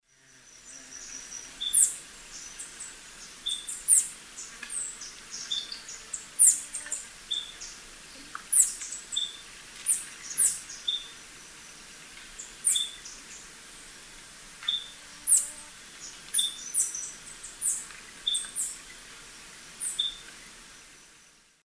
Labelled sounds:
Beryl-spangled Tanager (Tangara nigroviridis)
- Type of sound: call
- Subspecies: cyanescens
- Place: Esmeraldas: San Vicente Alto, Cordillera de Lachas, Cotacachi-Cayapas Ecological Reserve, Ecuador
- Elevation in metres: 1750